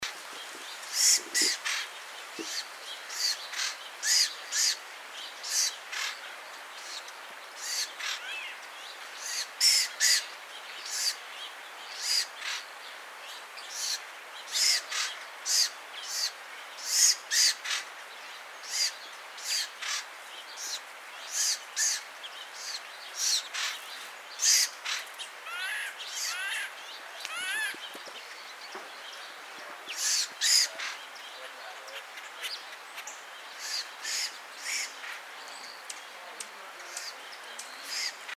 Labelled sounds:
Acorn Woodpecker (Melanerpes formicivorus)
- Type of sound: begging call, call
- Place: Portal, Cochise County, Arizona, United States
- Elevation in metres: 1500
- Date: 2014-08-24 08:30